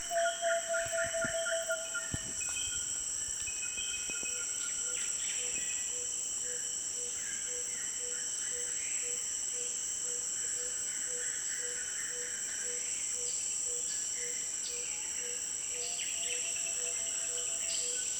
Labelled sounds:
Yellow-spotted Barbet (Buccanodon duchaillui)
- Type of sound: song
- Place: Ankasa NP Ghana, Ghana
- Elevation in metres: 20
- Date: 2021-11-08 11:00